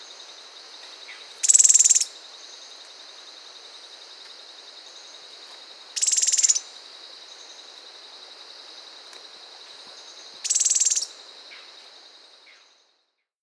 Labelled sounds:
Rufous-backed Stipplethroat (Epinecrophylla haematonota)
- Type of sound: call
- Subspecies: haematonota
- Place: Reserva Natural Palmarí, Rio Javarí, AM, Brazil
- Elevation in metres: 80
- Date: 2018-09-27 09:00